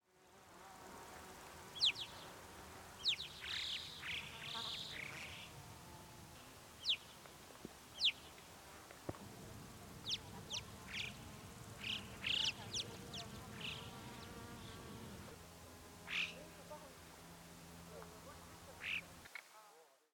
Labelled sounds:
Alpine Chough (Pyrrhocorax graculus)
- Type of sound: call
- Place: Arrondissement d'Annecy (near Faverges), Haute-Savoie, Auvergne-Rhône-Alpes, France
- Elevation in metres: 2000
- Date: 2022-07-12 11:00